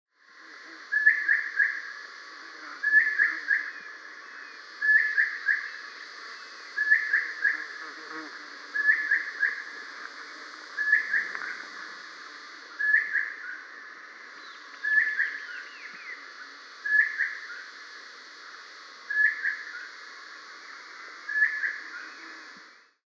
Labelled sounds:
Quebracho Crested Tinamou (Eudromia formosa)
- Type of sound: song
- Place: 20 km west of Taco Pozo, Salta, Argentina
- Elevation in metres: 20
- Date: 2013-10-23 18:00